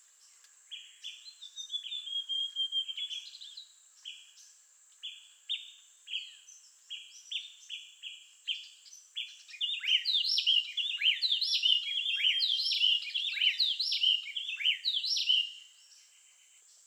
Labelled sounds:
Fawn-breasted Wren (Cantorchilus guarayanus)
- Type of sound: call, duet, song
- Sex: female, male
- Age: adult
- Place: Área Protegida y Reserva Natural Aquicuana, near Riberalta, Bolivia
- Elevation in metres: 140
- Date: 2023-10-20 08:52
- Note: call series followed by song duet